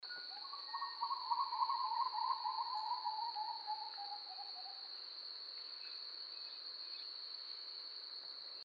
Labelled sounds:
Blue-throated Motmot (Aspatha gularis)
- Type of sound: call
- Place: Canada Honda, near El Triunfo, Chiapas, Mexico
- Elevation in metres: 1500
- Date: 2015-03-26 16:49
- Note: one long call